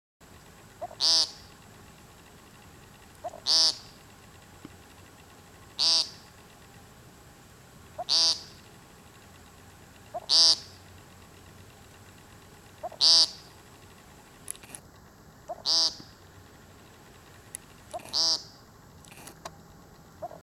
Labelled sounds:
American Woodcock (Scolopax minor)
- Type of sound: Courtship call, Peent call, call
- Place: Massachusetts (near Acton), Middlesex County, Massachusetts, United States
- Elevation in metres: 50
- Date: 2017-03-22 18:30
- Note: Video